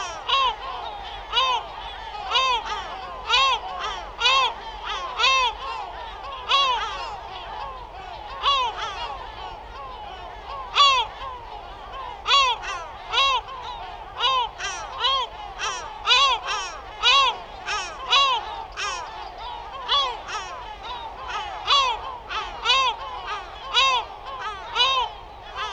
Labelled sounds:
Yellow-legged Gull (Larus michahellis)
- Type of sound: alarm call